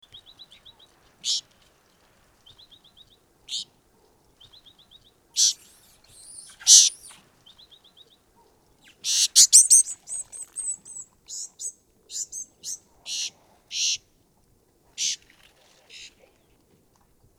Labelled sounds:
African Grey Flycatcher (Melaenornis microrhynchus)
- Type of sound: call
- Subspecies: pumilus
- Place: Awash National Park, Ethiopia
- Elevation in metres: 1000
- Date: 2014-12-25 10:15